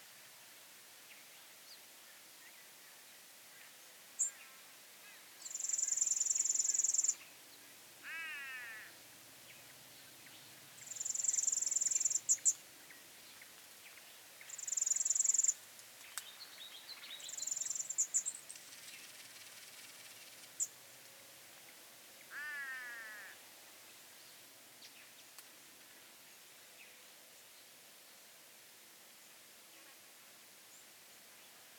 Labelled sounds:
Fire-fronted Bishop (Euplectes diadematus)
- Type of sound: song